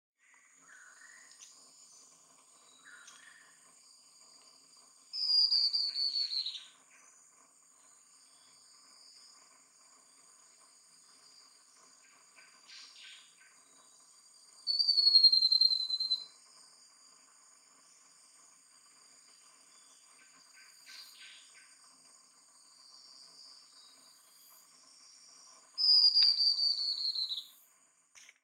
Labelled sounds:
Grey-throated Babbler (Stachyris nigriceps)
- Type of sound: call
- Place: Mersing (near Kahang), Johor, Malaysia
- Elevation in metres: 260
- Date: 2022-07-25 15:30